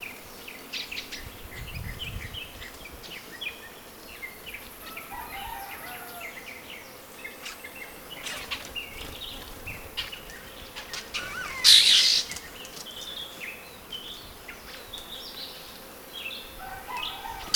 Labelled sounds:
Palmchat (Dulus dominicus)
- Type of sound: flight call
- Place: Los Limones, Dominican Republic
- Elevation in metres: 280
- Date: 2014-09-29 09:10